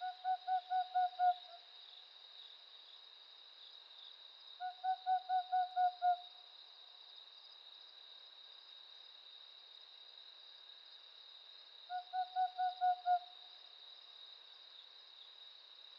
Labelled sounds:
Whiskered Screech Owl (Megascops trichopsis)
- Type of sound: song